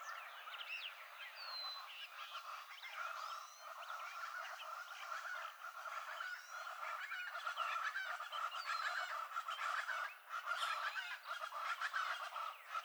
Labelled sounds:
Great Kiskadee (Pitangus sulphuratus)
- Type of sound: call